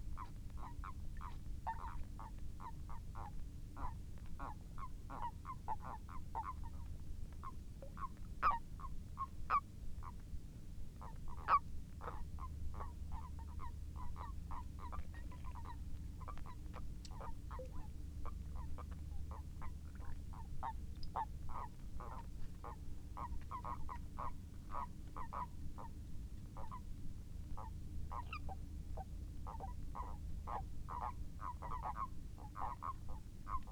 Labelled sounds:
Common Toad (Bufo bufo)
- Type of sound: advertisement call